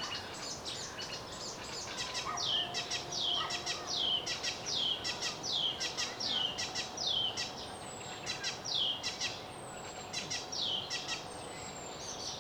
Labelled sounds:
Icterine Warbler (Hippolais icterina)
- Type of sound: song